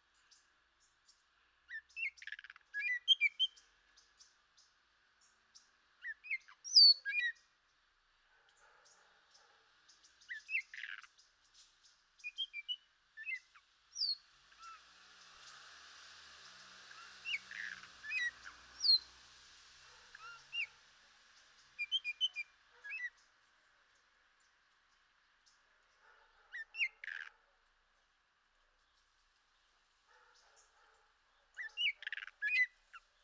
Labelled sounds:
Blue Mockingbird (Melanotis caerulescens)
- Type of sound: song